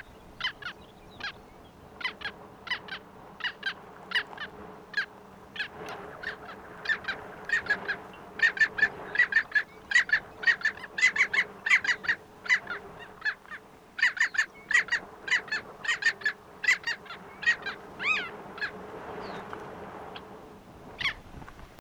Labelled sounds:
Long-tailed Jaeger (Stercorarius longicaudus)
- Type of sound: call